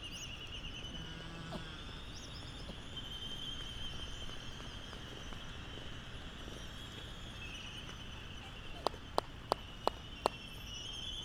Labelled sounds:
Laysan Albatross (Phoebastria immutabilis)
- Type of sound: call